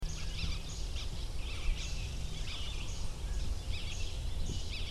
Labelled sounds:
Black Tern (Chlidonias niger)
- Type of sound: call
- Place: Wood Buffalo (near Fort McMurray), Division No. 16, Alberta, Canada
- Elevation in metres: 260
- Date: 2013-06-01 05:00